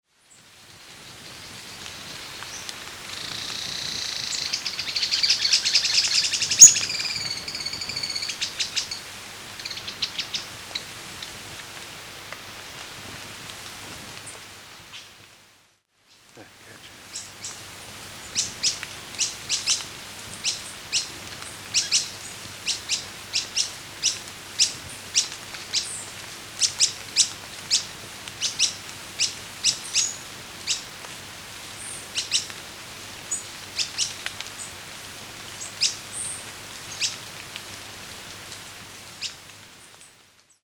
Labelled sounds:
Necklaced Spinetail (Synallaxis stictothorax)
- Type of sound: call
- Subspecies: maculata
- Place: El Oro: Carcabon, Arenillas Ecological Reserve, Ecuador
- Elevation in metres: 20
- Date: 2002-08-03 09:10